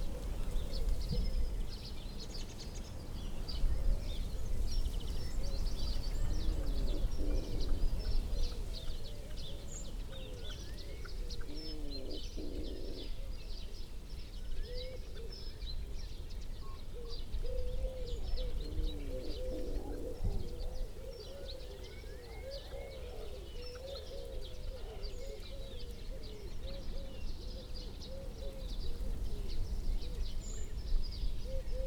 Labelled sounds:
Common Wood Pigeon (Columba palumbus)